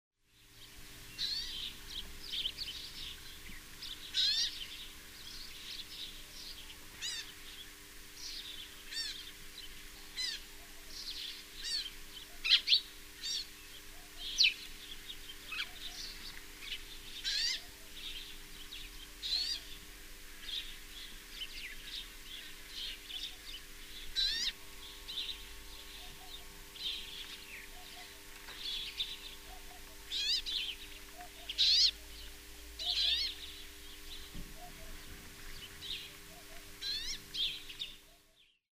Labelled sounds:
Nile Valley Sunbird (Hedydipna metallica)
- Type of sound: call
- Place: Oman, Mudayy
- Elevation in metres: 550
- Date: 2023-01-24 09:30